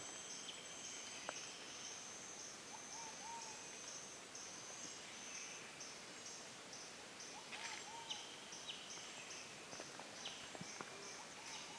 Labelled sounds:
Guianan Tyrannulet (Zimmerius acer)
- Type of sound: call
- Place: Cidelândia, Reserva da Suzano, Maranhão: BR, Brazil
- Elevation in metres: 340
- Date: 2022-12-03 11:10
- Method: in the hand